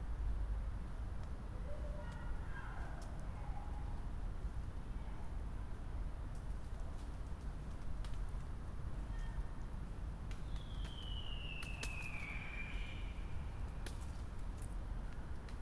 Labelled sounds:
Tawny Owl (Strix aluco)
- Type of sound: song